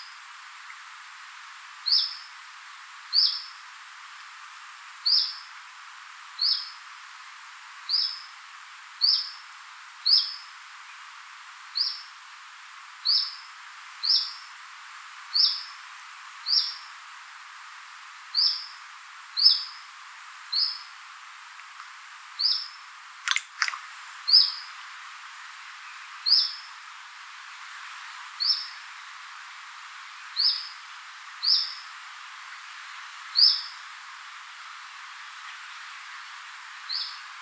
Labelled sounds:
Common Chiffchaff (Phylloscopus collybita)
- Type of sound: call